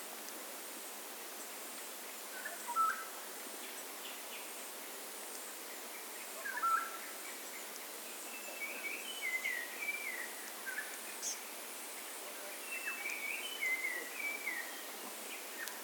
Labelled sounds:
Mountain Oriole (Oriolus percivali)
- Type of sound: song